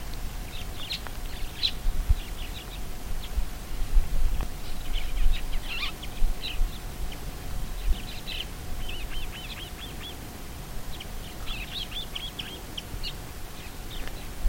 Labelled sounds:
Red-headed Finch (Amadina erythrocephala)
- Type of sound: call
- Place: Graaff-Reinet, Western District, Eastern Cape, South Africa
- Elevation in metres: 1300
- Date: 2014-09-04 15:00